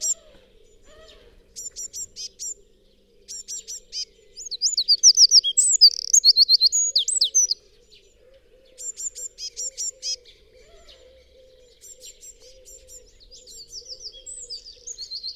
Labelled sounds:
Eurasian Blue Tit (Cyanistes caeruleus)
- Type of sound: song
- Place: Ryedale District (near Helperthorpe), North Yorkshire, England, United Kingdom
- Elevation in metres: 80
- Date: 2015-05-01 05:28